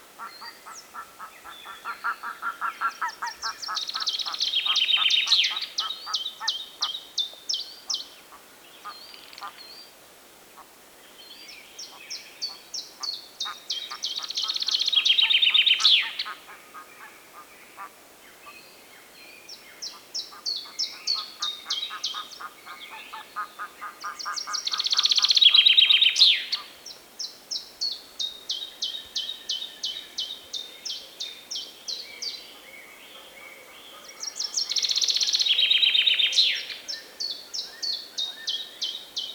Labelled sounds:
Red-throated Loon (Gavia stellata)
- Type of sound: flight call